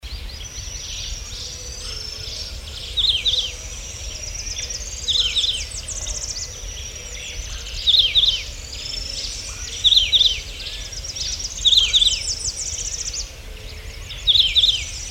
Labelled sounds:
Many-colored Chaco Finch (Saltatricula multicolor)
- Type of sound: song
- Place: Santiago del Estero: Destacamento El Guayacán, PN Copo, Argentina
- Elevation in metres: 180
- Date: 2021-11-15 06:03